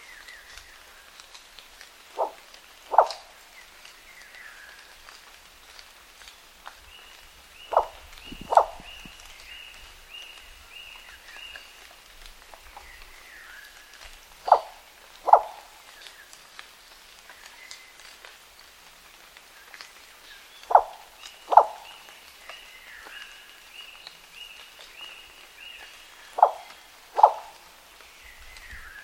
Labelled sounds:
Cinnabar Boobook (Ninox ios)
- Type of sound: song